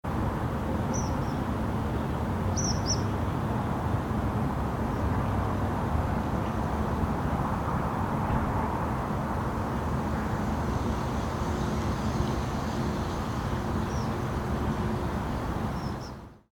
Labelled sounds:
Tree Pipit (Anthus trivialis)
- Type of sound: nocturnal flight call
- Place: Helsinki, Helsinki, Uusimaa, Finland
- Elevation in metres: 40
- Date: 2020-09-26 22:42